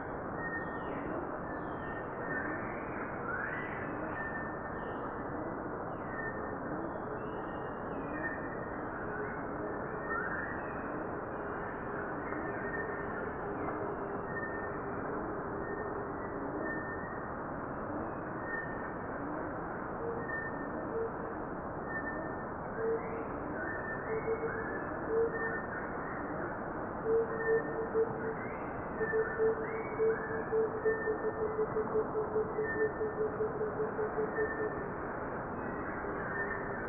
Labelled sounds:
Tambourine Dove (Turtur tympanistria)
- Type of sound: song